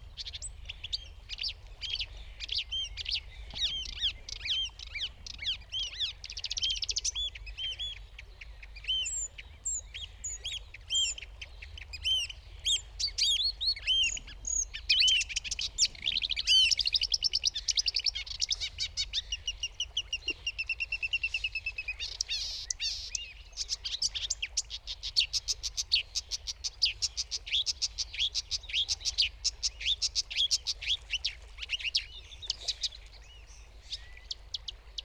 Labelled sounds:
Marsh Warbler (Acrocephalus palustris)
- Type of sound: song